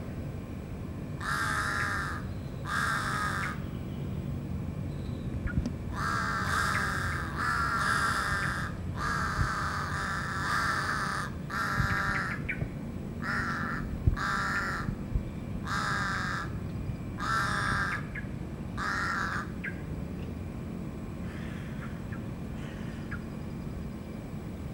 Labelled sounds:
Large-billed Crow (Corvus macrorhynchos)
- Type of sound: call